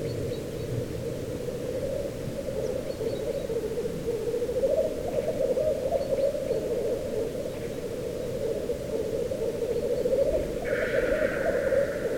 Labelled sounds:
Black Grouse (Lyrurus tetrix)
- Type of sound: song